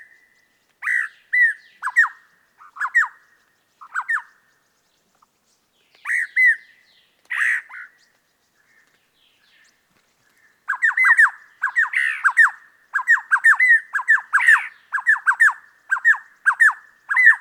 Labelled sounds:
Rusty-cheeked Scimitar Babbler (Erythrogenys erythrogenys)
- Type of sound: song
- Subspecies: celata
- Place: Doi Lang West Slope, Doi Pha Hom Pok National Park, Fang, Chiang Mai, Thailand
- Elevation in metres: 1700
- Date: 2020-12-19 06:35
- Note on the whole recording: Highly territorial response to playback... perhaps protecting their unnaturally rich food source, courtesy of bird photographers